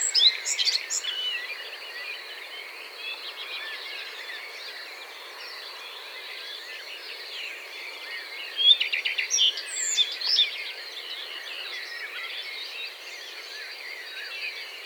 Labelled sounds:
Common Redstart (Phoenicurus phoenicurus)
- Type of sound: song